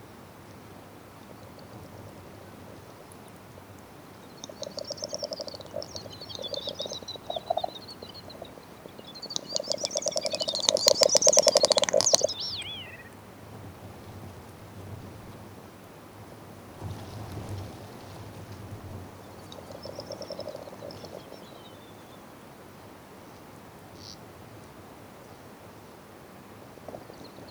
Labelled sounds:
Great Snipe (Gallinago media)
- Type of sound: song